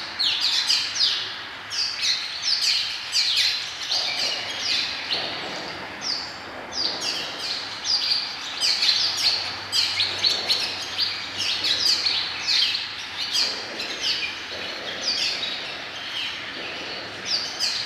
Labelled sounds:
Cave Swallow (Petrochelidon fulva)